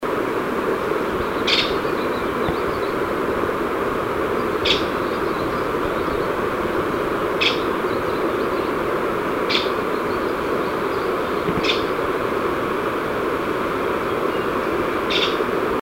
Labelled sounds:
Streak-capped Treehunter (Thripadectes virgaticeps)
- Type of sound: call
- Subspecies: virgaticeps
- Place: Imbabura: Hda La Florida, Ecuador
- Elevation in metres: 2000
- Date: 1992-04-06